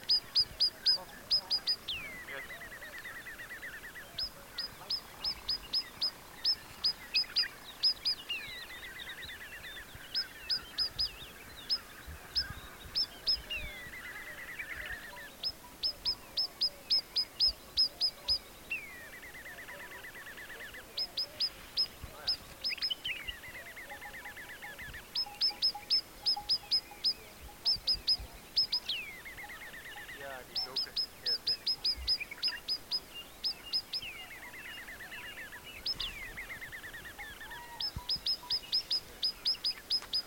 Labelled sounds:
Common Babbler (Argya caudata)
- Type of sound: song
- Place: Luna, Kutch, Gujarat, India
- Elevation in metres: 0
- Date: 2012-02-20 08:00
- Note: Single birds singing from tops of bushes, on grassy plains with some acacia bushes